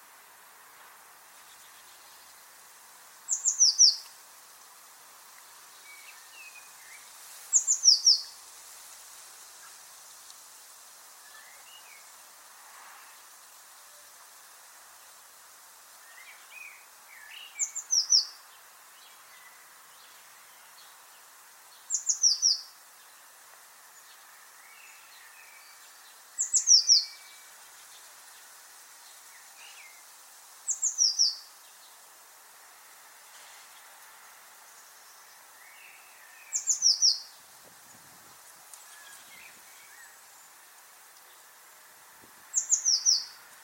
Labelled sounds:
Eurasian Blue Tit (Cyanistes caeruleus)
- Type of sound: call